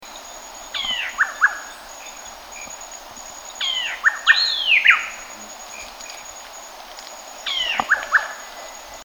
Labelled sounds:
Moustached Wren (Pheugopedius genibarbis)
- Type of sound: call
- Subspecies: genibarbis
- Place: Taquara - Belmonte, Bahia, Brazil
- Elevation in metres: 220
- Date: 2012-05-10 06:00
- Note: FNJV 29818 - Casa da Floresta